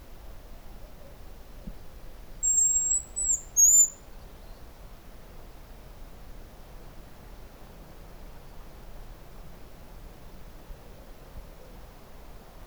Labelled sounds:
Hazel Grouse (Tetrastes bonasia)
- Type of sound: song